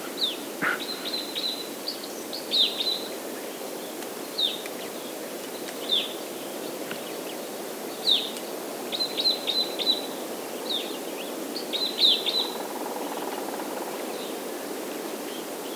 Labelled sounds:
Evening Grosbeak (Hesperiphona vespertina)
- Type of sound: call, flight call
- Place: Grassy Hollow, Angeles National Forest, Los Angeles County, California, United States
- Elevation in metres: 2200
- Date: 2020-01-25 08:02
- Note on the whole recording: Type 1 and type 2 evening grosbeak flight calls, trills, and other vocalizations. Type 2 red crossbills were also singing during the recording. Habitat: open Jeffrey pine and white fir forest. Equipment: Sony PCM-M10, Sennheiser ME62, and a Telinga 22 inch parabola hand-held